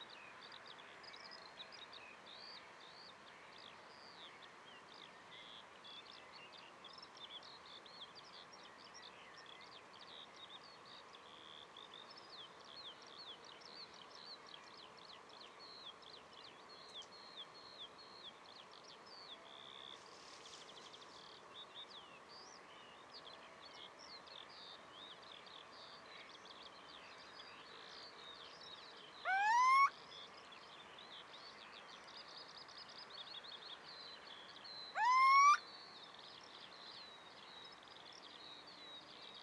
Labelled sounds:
Little Owl (Athene noctua)